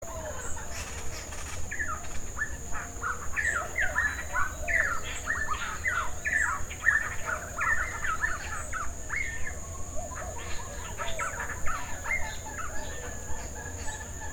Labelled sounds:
Rufous-backed Wren (Campylorhynchus capistratus)
- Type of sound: song
- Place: Chomes, Puntarenas, Costa Rica
- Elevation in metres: 0
- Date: 2017-01-24 08:00